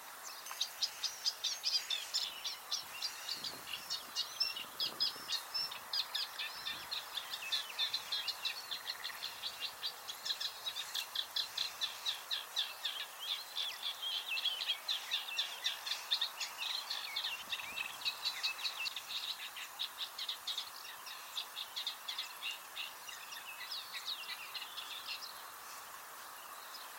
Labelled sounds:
Eurasian Reed Warbler (Acrocephalus scirpaceus)
- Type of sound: song
- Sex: male
- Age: adult
- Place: Estuário do Âncora, Caminha, Viana do Castelo, Portugal
- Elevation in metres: 0
- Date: 2021-06-11 10:26